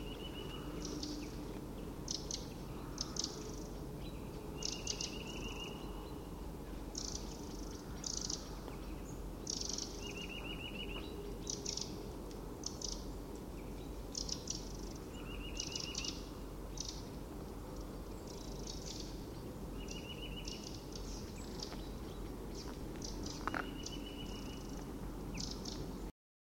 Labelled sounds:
Eurasian Nuthatch (Sitta europaea)
- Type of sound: call